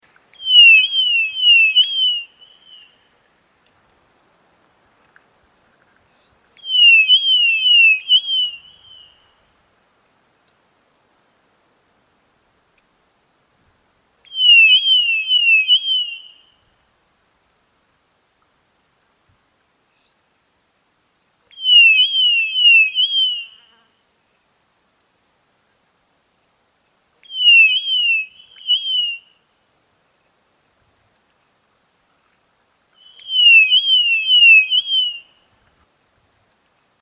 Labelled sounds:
Rosy-patched Bushshrike (Telophorus cruentus)
- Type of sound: song
- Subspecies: hilgerti
- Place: Awash NP, Oromia, Ethiopia
- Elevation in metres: 1000
- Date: 2015-12-10